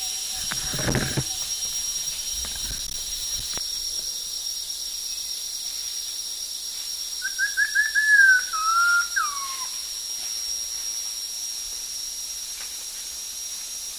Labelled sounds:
Black-throated Wren-Babbler (Turdinus atrigularis)